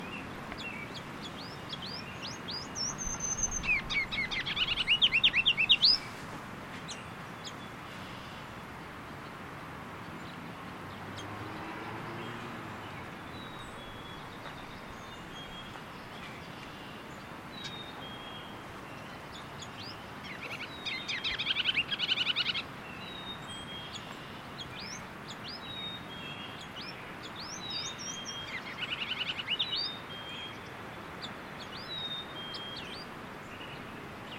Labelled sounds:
Ruby-crowned Kinglet (Corthylio calendula)
- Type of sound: song
- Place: Notre-Dame-de-l'Île-Perrot, Vaudreuil-Soulanges Regional County Municipality, Quebec, Canada
- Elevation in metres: 20
- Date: 2014-05-01 16:29
- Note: Same individual as XC176950. Modifications:HPF800 Also, clipped slightly to remove speech